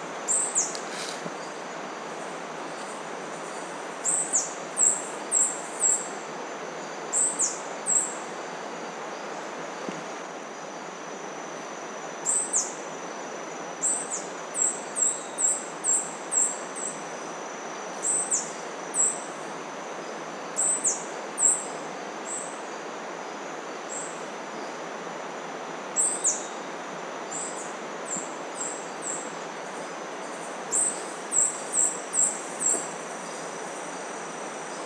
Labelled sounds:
White-chinned Sapphire (Chlorestes cyanus)
- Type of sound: song